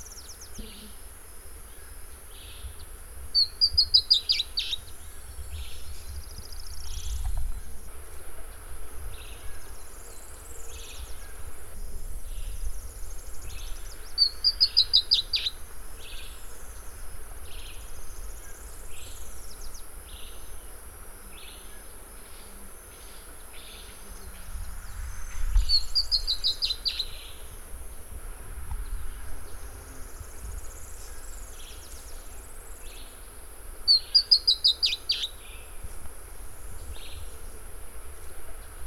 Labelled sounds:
Bertoni's Antbird (Drymophila rubricollis)
- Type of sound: song